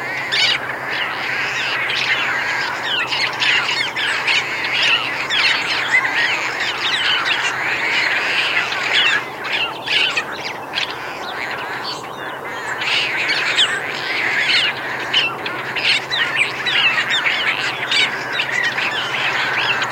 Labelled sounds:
Tricolored Blackbird (Agelaius tricolor)
- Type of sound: call